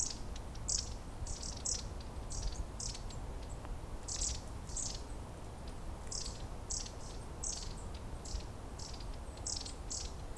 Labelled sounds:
Long-tailed Tit (Aegithalos caudatus)
- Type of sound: call